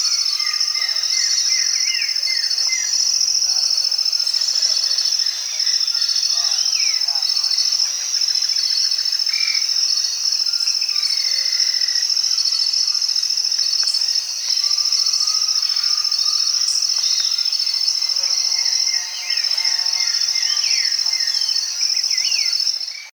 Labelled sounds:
Acre Tody-Tyrant (Hemitriccus cohnhafti)
- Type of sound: song?